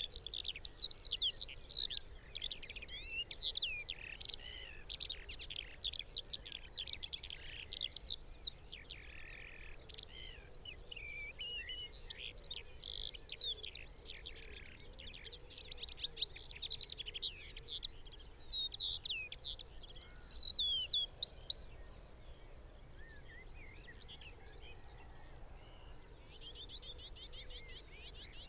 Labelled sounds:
Eurasian Skylark (Alauda arvensis)
- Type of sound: song